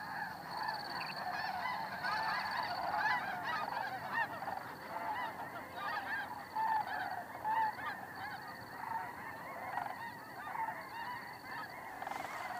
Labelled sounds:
Snow Goose (Anser caerulescens)
- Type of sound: flight call